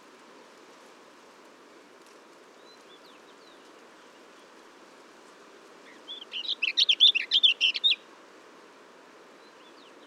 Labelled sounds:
Lesser Whitethroat (Curruca curruca)
- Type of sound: song